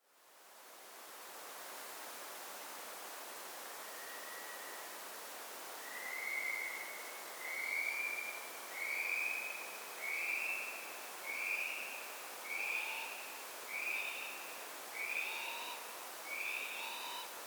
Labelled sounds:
Great Spotted Kiwi (Apteryx haastii)
- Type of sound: duet
- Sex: female, male
- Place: Oparara Valley, New Zealand
- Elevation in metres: 190
- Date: 2020-07-25 18:45
- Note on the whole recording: Closer male followed by distant female, a Morepork joined in doing its kiwi impression too